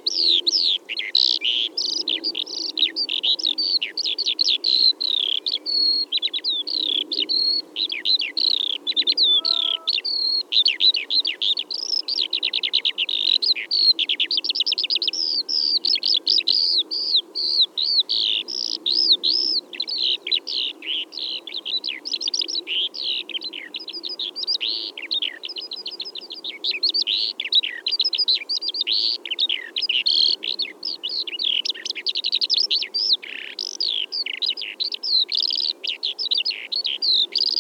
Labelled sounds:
Eurasian Skylark (Alauda arvensis)
- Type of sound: song